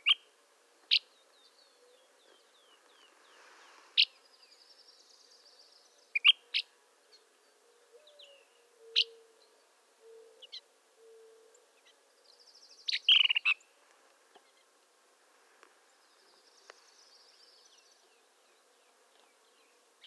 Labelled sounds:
Ash-throated Flycatcher (Myiarchus cinerascens)
- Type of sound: call